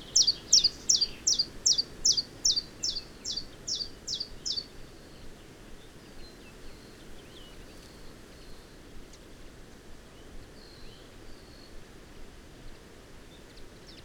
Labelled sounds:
Common Chiffchaff (Phylloscopus collybita)
- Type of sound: song